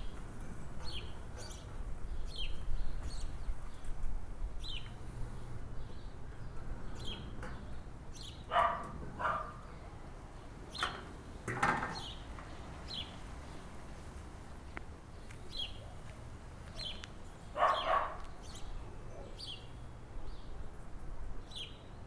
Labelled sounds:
House Sparrow (Passer domesticus)
- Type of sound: song